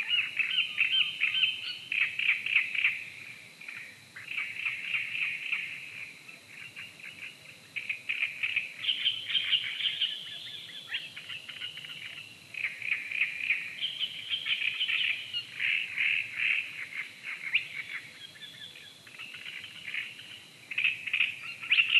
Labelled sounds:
Great Reed Warbler (Acrocephalus arundinaceus)
- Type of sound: song